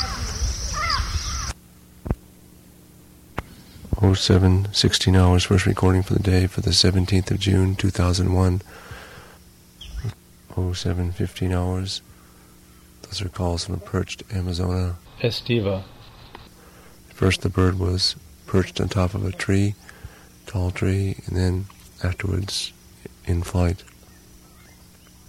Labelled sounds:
Turquoise-fronted Amazon (Amazona aestiva)
- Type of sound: call